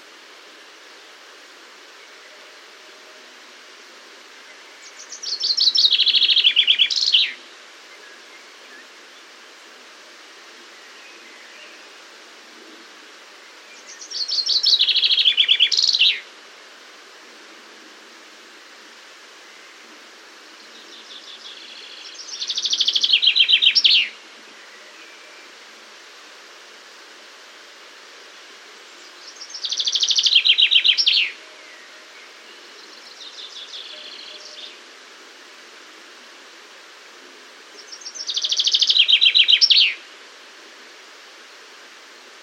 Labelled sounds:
Common Chaffinch (Fringilla coelebs)
- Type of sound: song